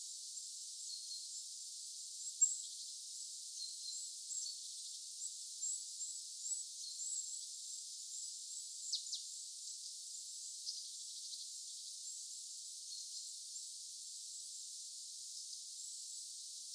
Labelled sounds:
Goldcrest (Regulus regulus)
- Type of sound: call